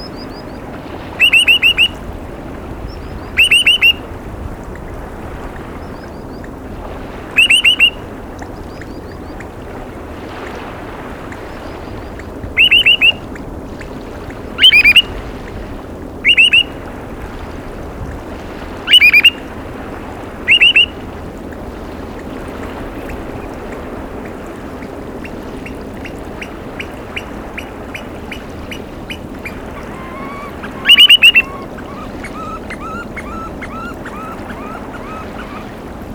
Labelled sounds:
Terek Sandpiper (Xenus cinereus)
- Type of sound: call